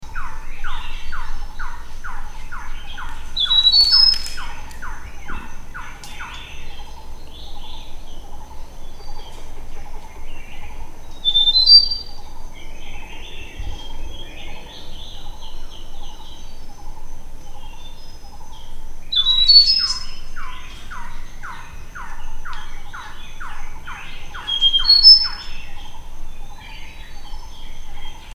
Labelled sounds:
Yellow-bellied Warbler (Abroscopus superciliaris)
- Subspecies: superciliaris
- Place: Seima Biodiversity Conservation Area - trails behind HQ, Cambodia
- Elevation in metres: 140
- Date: 2012-04-17 05:50
- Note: In degraded forest dominated by tall bamboo